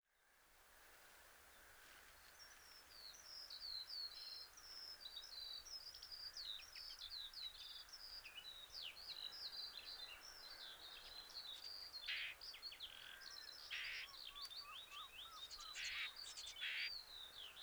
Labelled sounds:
Eurasian Skylark (Alauda arvensis)
- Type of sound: song
- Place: St Davids, Pembrokeshire, Wales, United Kingdom
- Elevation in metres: 0
- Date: 2022-06-15 05:48